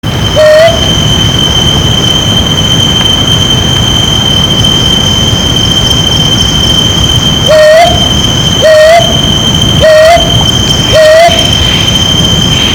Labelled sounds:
Hume's Hawk-Owl (Ninox obscura)
- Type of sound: call
- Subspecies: obscura
- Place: Chiriya Tappu, South Andaman, India
- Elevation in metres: 50
- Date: 2009-01-24
- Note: Split as Hume's Hawk Owl by some authors